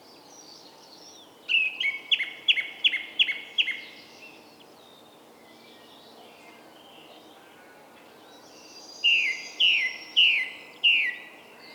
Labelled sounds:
Song Thrush (Turdus philomelos)
- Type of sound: song